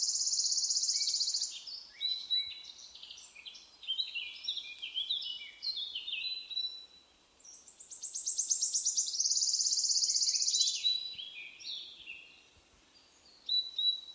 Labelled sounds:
Wood Warbler (Phylloscopus sibilatrix)
- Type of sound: song